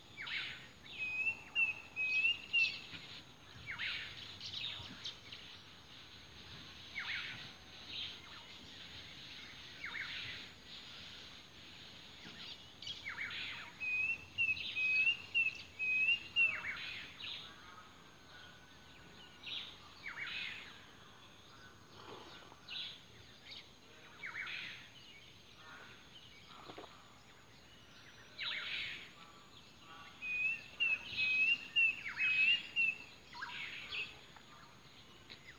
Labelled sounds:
Klaas's Cuckoo (Chrysococcyx klaas)
- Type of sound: song